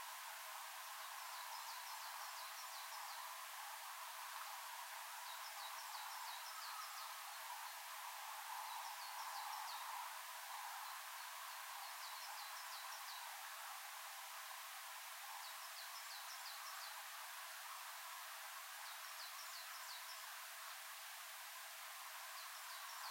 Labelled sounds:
Coal Tit (Periparus ater)
- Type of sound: call